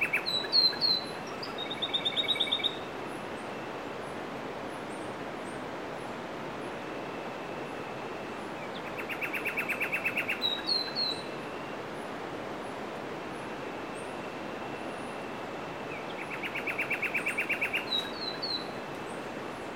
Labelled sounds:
Sepia-brown Wren (Cinnycerthia olivascens)
- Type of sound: song